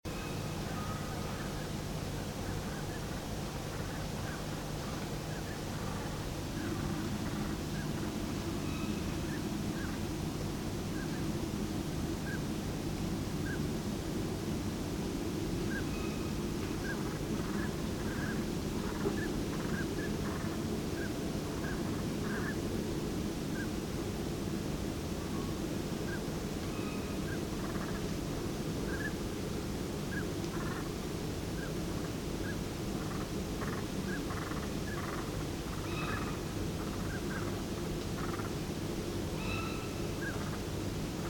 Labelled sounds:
Northern Pintail (Anas acuta)
- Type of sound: flight call, nocturnal flight call
- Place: Les Molières, Essonne, Île-de-France, France
- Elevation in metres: 170
- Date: 2021-03-02 23:00